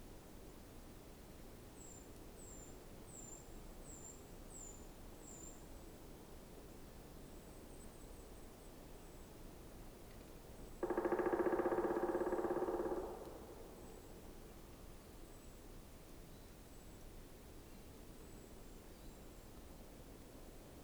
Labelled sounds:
Black Woodpecker (Dryocopus martius)